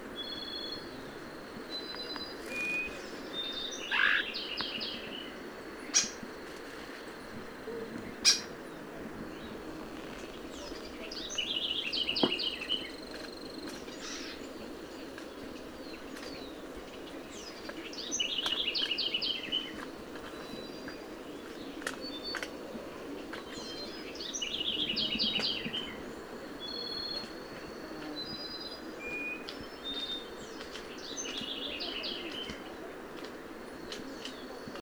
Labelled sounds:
House Wren (Troglodytes aedon)
- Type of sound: song